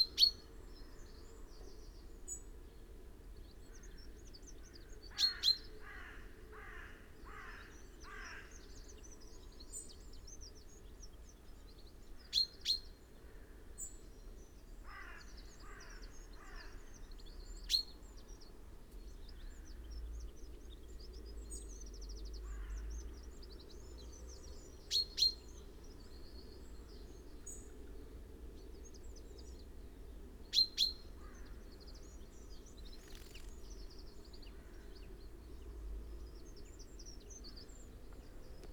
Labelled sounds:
Common Chaffinch (Fringilla coelebs)
- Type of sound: call